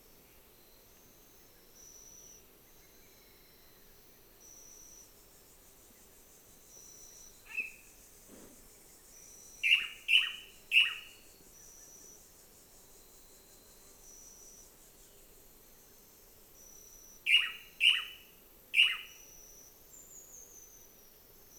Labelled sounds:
Blue Manakin (Chiroxiphia caudata)
- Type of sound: song